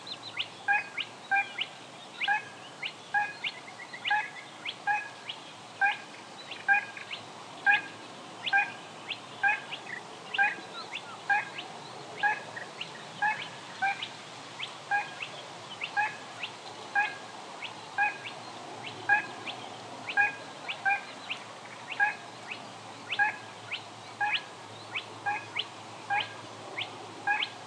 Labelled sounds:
Little Crake (Zapornia parva)
- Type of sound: song